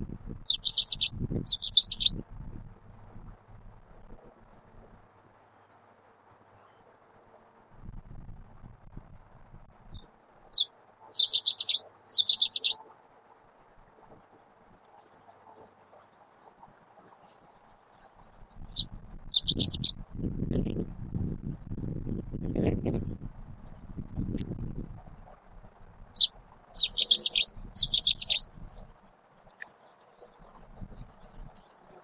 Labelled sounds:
Cetti's Warbler (Cettia cetti)
- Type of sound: song